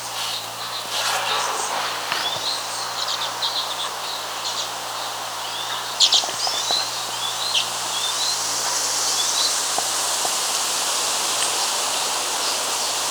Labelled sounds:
Common Redpoll (Acanthis flammea)
- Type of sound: flight call
- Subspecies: rostrata
- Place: Northeastern Region, Iceland
- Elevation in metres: 280
- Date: 2018-07-31 06:00